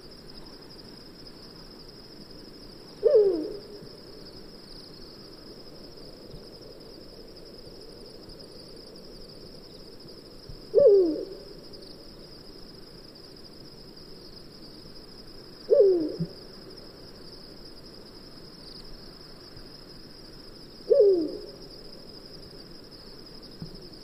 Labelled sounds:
Pharaoh Eagle-Owl (Bubo ascalaphus)